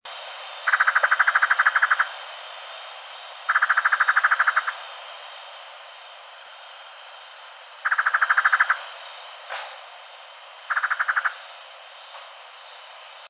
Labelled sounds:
Sooretama Slaty Antshrike (Thamnophilus ambiguus)
- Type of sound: call
- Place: Estação Veracel, Porto Seguro, Bahia, Brazil
- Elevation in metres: 80
- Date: 2004-09-13 00:00